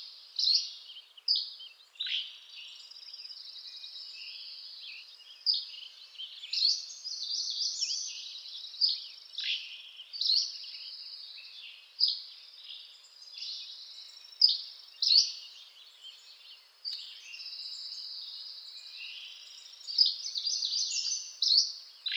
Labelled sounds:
American Dusky Flycatcher (Empidonax oberholseri)
- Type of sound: dawn song